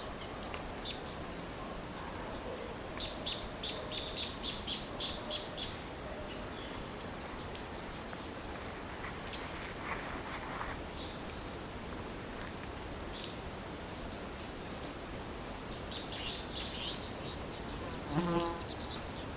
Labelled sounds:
White-rimmed Warbler (Myiothlypis leucoblephara)